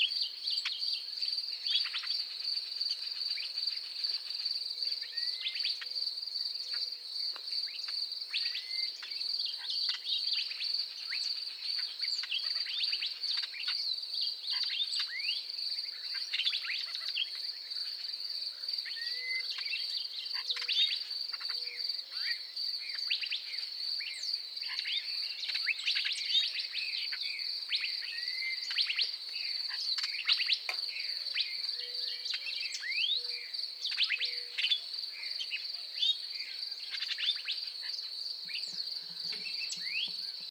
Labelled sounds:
Hooded Oriole (Icterus cucullatus)
- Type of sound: dawn song